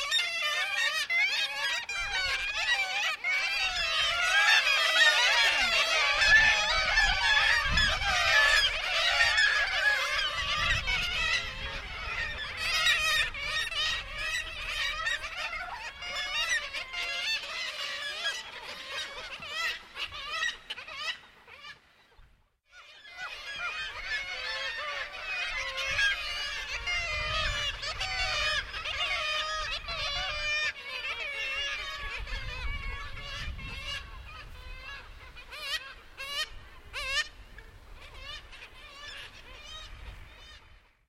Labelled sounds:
Black-legged Kittiwake (Rissa tridactyla)